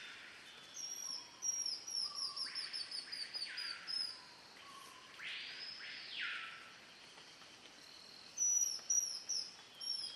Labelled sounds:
White-eyed Stipplethroat (Epinecrophylla leucophthalma)